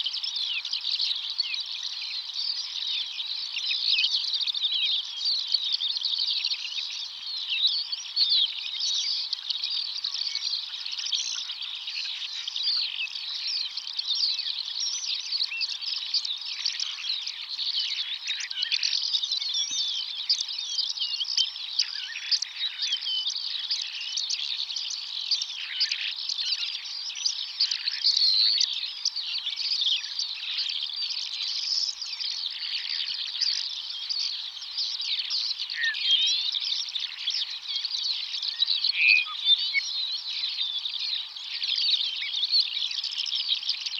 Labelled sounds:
Dupont's Lark (Chersophilus duponti)
- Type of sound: song